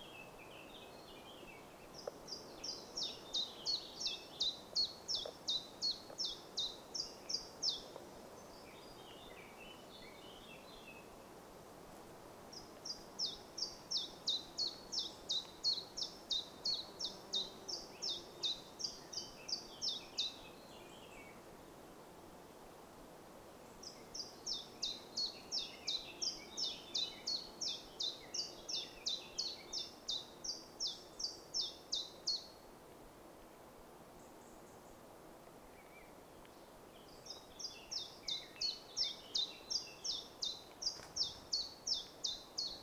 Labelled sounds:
Common Chiffchaff (Phylloscopus collybita)
- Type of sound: song